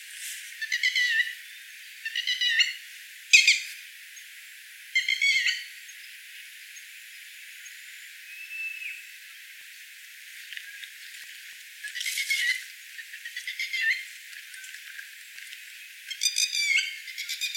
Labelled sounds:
Red-wattled Lapwing (Vanellus indicus)
- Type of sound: alarm call, call, flight call
- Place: Tambon Bang Sa-re, Amphoe Sattahip, Chang Wat Chon Buri, Thailand
- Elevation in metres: 30
- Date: 2017-02-03 12:00
- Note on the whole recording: A couple of birds, initially posed, that I disturb